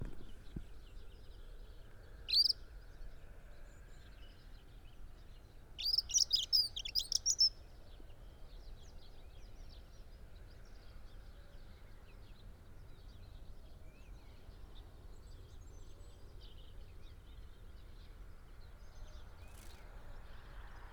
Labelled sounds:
Dunnock (Prunella modularis)
- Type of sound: call, song
- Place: Ryedale District (near Helperthorpe), North Yorkshire, England, United Kingdom
- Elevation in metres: 80
- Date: 2017-01-07 09:48
- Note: Dunnock song ... call ... not filtered ... parabolic ... background noise